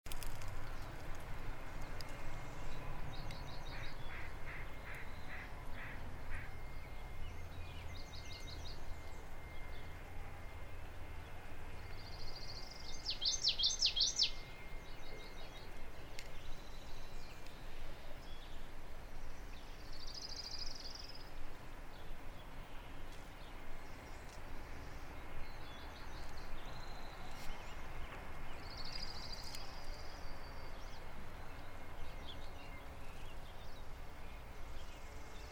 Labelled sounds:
Common Yellowthroat (Geothlypis trichas)
- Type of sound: song
- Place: Swan Lake, Victoria, Vancouver Island, BC, Canada
- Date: 2013-04-30 10:58